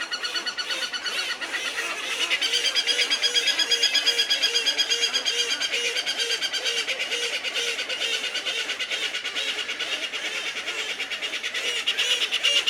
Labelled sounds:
Westland Petrel (Procellaria westlandica)